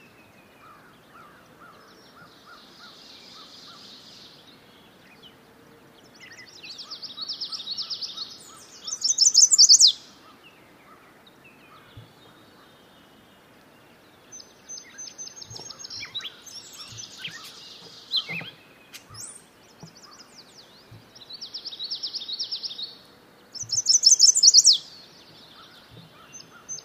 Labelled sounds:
Chestnut-sided Warbler (Setophaga pensylvanica)
- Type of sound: song